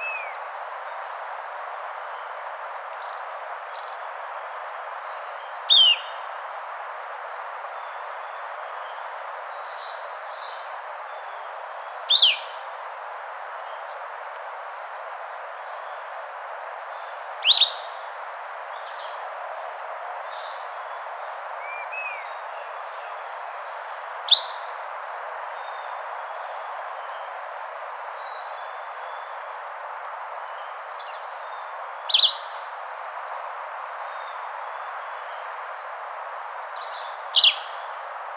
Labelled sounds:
Yellow-green Vireo (Vireo flavoviridis)
- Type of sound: song